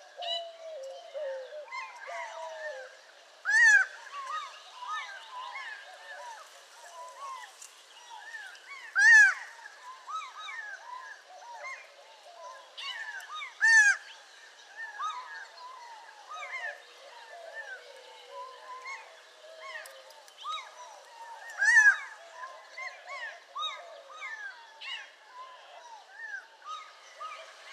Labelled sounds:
Sinaloa Crow (Corvus sinaloae)
- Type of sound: call